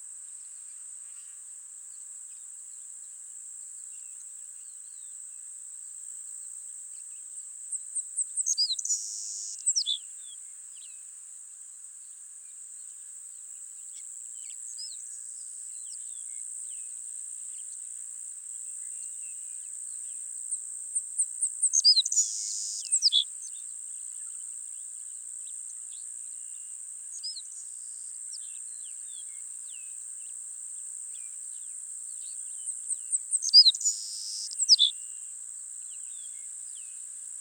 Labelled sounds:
Savannah Sparrow (Passerculus sandwichensis)
- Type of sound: song